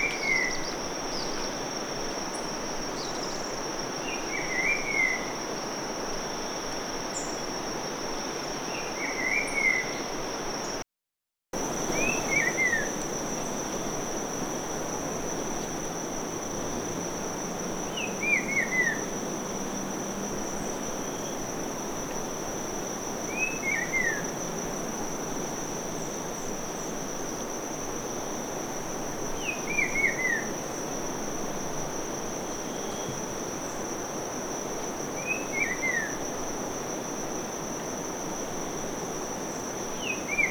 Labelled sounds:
Slate-colored Grosbeak (Saltator grossus)
- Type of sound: song